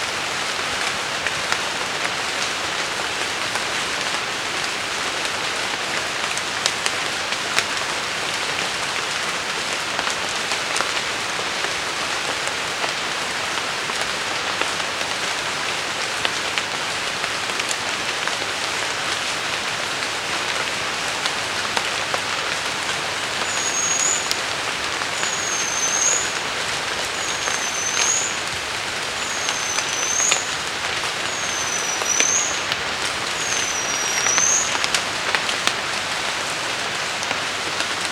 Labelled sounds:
Andean Laniisoma (Laniisoma buckleyi)
- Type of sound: song